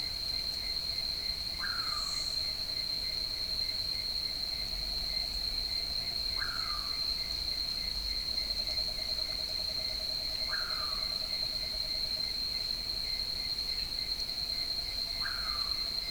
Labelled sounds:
Ocellated Poorwill (Nyctiphrynus ocellatus)
- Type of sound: song